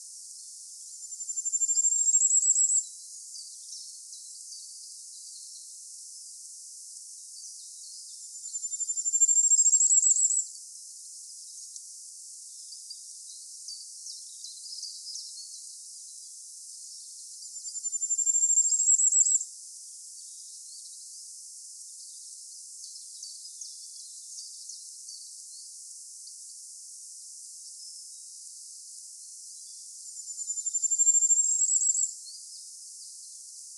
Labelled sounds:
Common Firecrest (Regulus ignicapilla)
- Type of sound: song
- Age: adult
- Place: Béruges, Vienne, Nouvelle-Aquitaine, France
- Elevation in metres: 140
- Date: 2020-03-25 10:30